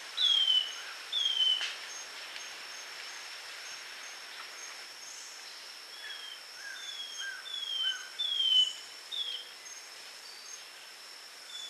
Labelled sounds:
Alagoas Antwren (Myrmotherula snowi)